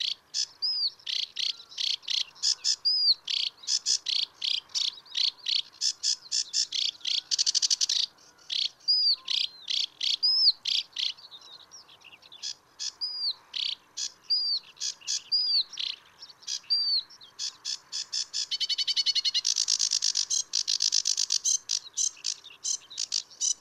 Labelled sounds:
Sedge Warbler (Acrocephalus schoenobaenus)
- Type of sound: song